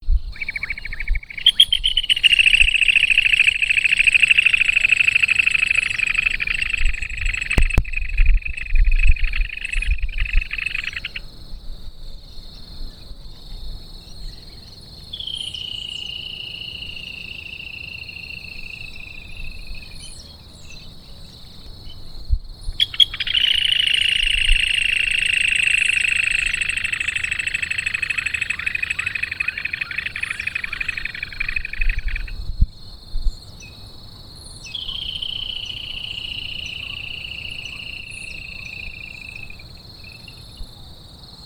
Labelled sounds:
Russet-crowned Crake (Rufirallus viridis)
- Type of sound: song
- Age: adult
- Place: Setor Samambaia, mata seca, perto da UFG-Agronomia, Goiânia-Goiás, Brazil
- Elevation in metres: 750
- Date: 2021-04-24 7:43